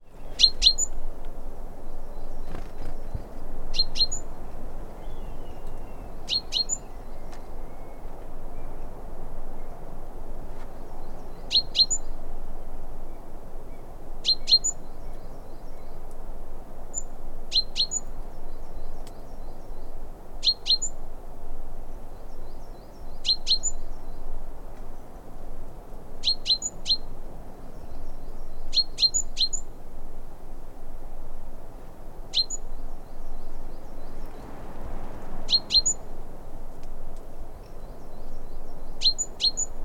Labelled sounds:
Great Tit (Parus major)
- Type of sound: call
- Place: Arrondissement d'Ajaccio (near Évisa), Corse-du-Sud, Corsica, France
- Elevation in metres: 1400
- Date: 2022-04-14 17:30